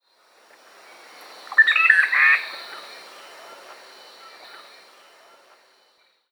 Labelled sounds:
Grey Treepie (Dendrocitta formosae)
- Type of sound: call
- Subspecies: himalayana
- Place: Back to Nature Eco Resort - Pokhara, Kaski, Gandaki Province, Nepal
- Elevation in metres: 1000
- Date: 2023-10-31 15:47